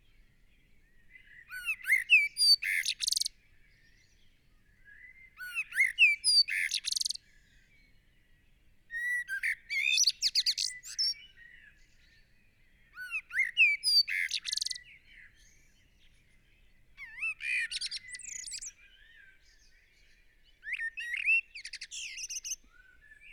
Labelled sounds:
Common Blackbird (Turdus merula)
- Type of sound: song